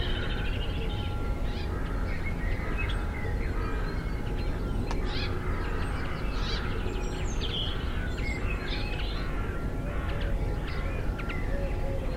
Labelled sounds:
Brambling (Fringilla montifringilla)
- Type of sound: flight call
- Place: Fléron, Liège, Wallonie, Belgium
- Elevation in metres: 200
- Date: 2022-03-20 09:53
- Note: Migrating bird. 2 differents flight calls